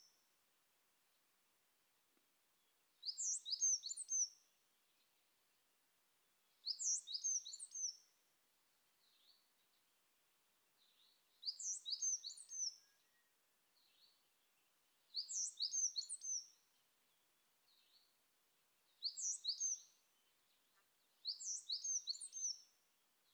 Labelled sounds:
Yellow-bellied Tit (Pardaliparus venustulus)
- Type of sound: song